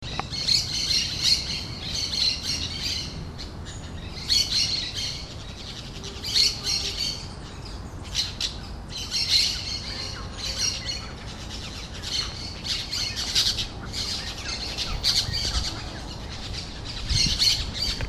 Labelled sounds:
Orange-chinned Parakeet (Brotogeris jugularis)
- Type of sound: song
- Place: Cerro Juana Lainez, Tegucigalpa, Francisco Morazan, Honduras
- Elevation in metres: 1000
- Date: 2015-08-23 06:00